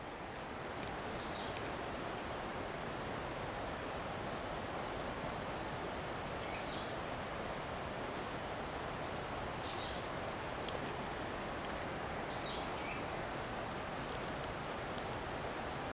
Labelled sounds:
Stripe-throated Hermit (Phaethornis striigularis)
- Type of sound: song
- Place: Totoca, San Luis, Santa Bárbara, Honduras
- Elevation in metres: 800
- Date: 2012-08-05 11:30
- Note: Males doing lek